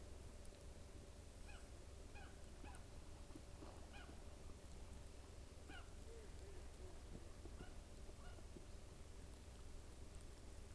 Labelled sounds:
Mandarin Duck (Aix galericulata)
- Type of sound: flight call
- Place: Kogawa Dam Lake, Izumi, Kagoshima, Japan
- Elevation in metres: 180
- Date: 2023-01-21 16:00